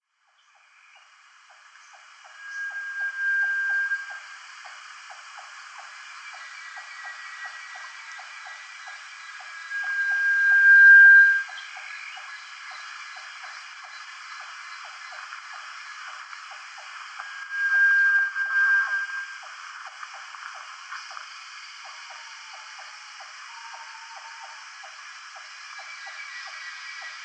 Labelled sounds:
Rail-babbler (Eupetes macrocerus)
- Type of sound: song
- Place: Trail to Krung Ching Waterfall, Khao Luang National Park, Thailand
- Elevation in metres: 300
- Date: 2014-05-20 09:00